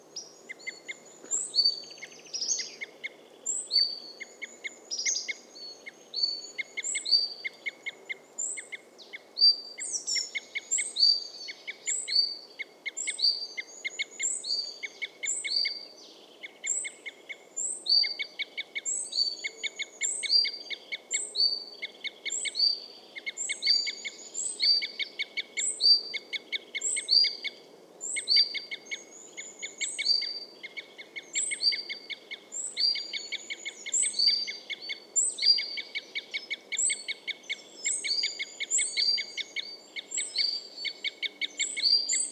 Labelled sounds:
Red Crossbill (Loxia curvirostra)
- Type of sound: alarm call, call
- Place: Grande-Rivière Château, Jura, Bourgogne-Franche-Comté, France
- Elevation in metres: 1100
- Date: 2021-04-05 07:00